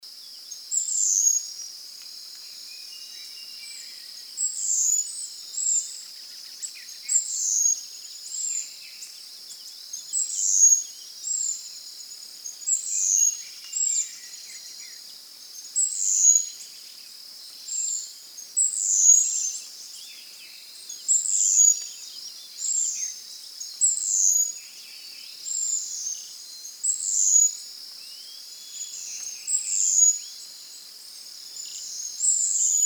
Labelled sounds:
Long-tailed Bush Warbler (Locustella caudata)
- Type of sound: song
- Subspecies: unknown
- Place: New Bataan, Compostela Valley, Davao Region, Philippines
- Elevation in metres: 1250
- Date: 2020-02-15 06:18